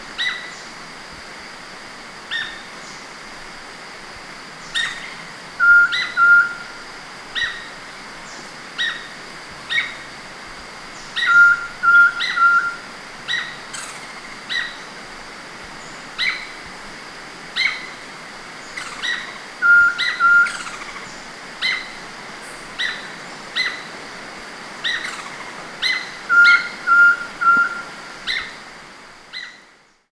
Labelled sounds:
East Brazilian Pygmy Owl (Glaucidium minutissimum)
- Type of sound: canto